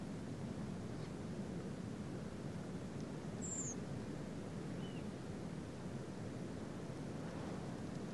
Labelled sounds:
Redwing (Turdus iliacus)
- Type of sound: nocturnal flight call
- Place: Barleycove, County Cork, Ireland
- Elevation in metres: 0
- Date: 2022-11-17 23:00